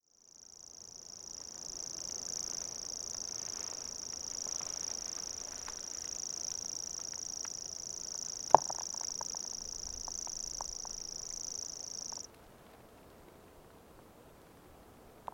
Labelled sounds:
Common Grasshopper Warbler (Locustella naevia)
- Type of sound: song
- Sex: male
- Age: adult
- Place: Derrycassan, Ireland
- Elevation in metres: 20
- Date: 2020-07-11 08:30
- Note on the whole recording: Prolonged singing from territorial male singing at close range on top of shrubby willow on edge of damp pasture not far inland from shore. Singing to playback. Same bird as featured in XC582284